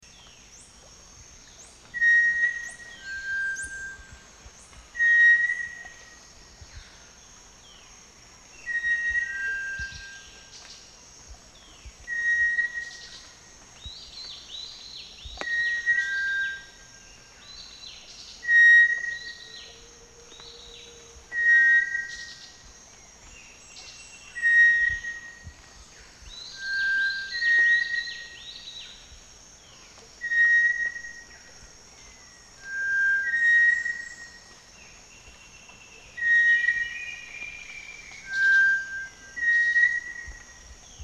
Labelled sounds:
Cinereous Tinamou (Crypturellus cinereus)
- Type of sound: song
- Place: Cristalino Jungle Lodge, MT, Brazil
- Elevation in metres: 250
- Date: 2004-04-05 07:00